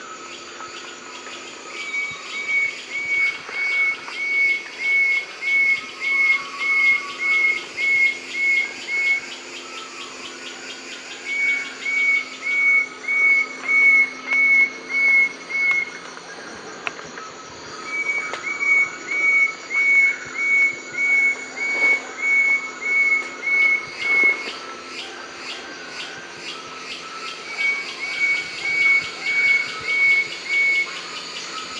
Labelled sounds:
Rondonia Bushbird (Clytoctantes atrogularis)
- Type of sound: song
- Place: Jaci-Paraná, Porto Velho, Rondônia, Brazil
- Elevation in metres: 120
- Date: 2023-09-25 09:00